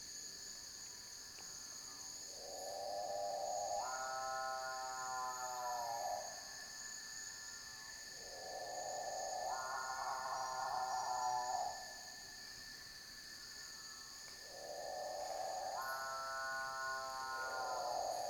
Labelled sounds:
Capuchinbird (Perissocephalus tricolor)
- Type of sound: song
- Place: Saul, St Laurent Du Maroni, French Guiana
- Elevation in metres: 210
- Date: 2012-09-14 08:12
- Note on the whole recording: Distance to mic. 60m. Natural vocalisations of at least three birds from group of 6+ at 'lek', very near start of Sentier La Fumee